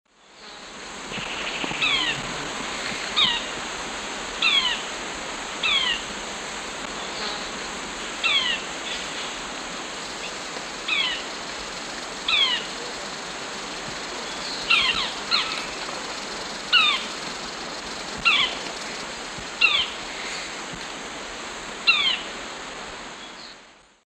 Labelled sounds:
Dusky-chested Flycatcher (Myiozetetes luteiventris)
- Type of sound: call, calls
- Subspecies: luteiventris
- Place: Orellana: Zancudococha (Laguna Iripari), Ecuador
- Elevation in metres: 200